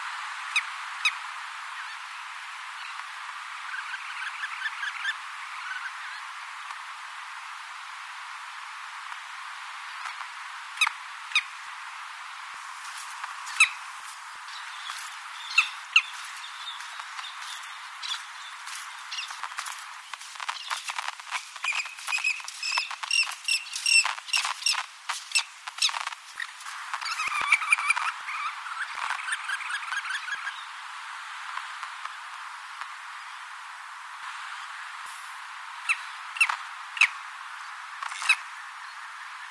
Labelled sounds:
Willet (Tringa semipalmata)
- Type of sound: call
- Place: North Myrtle Beach, Horry, South Carolina, United States
- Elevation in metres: 0
- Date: 2013-04-16 09:00
- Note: 4 birds on the beach